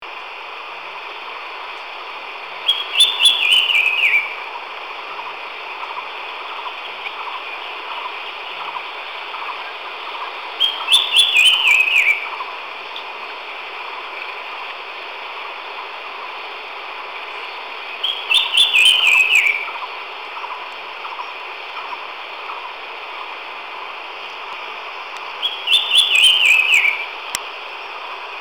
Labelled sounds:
Rufous-backed Sibia (Leioptila annectens)
- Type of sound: call
- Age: adult
- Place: Putao Township (near Ziradum), Putao, Kachin, Myanmar
- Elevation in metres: 1600
- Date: 2011-01-31 10:00